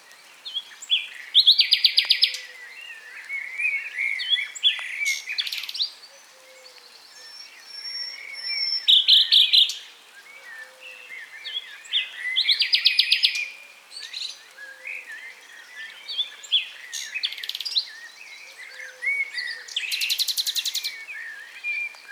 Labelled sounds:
Common Nightingale (Luscinia megarhynchos)
- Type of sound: song